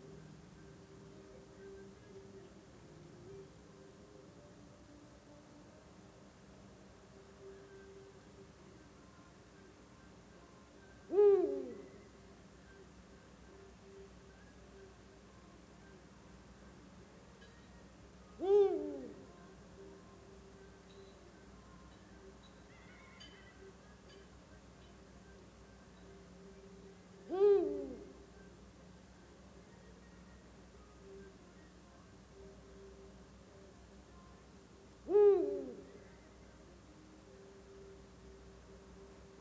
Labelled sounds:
Eurasian Eagle-Owl (Bubo bubo)
- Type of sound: song